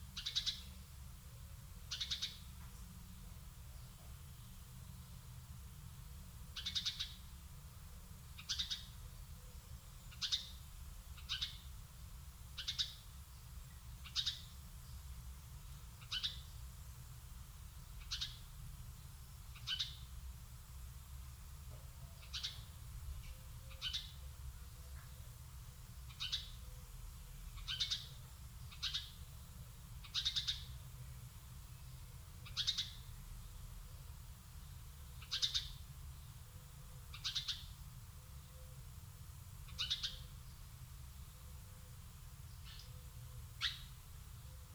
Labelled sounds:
House Sparrow (Passer domesticus)
- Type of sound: call